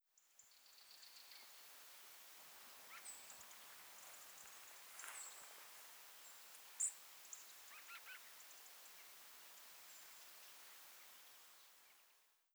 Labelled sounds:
Ring Ouzel (Turdus torquatus)
- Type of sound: call
- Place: Praia das Furnas, Portugal
- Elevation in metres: 10
- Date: 2022-11-28 16:33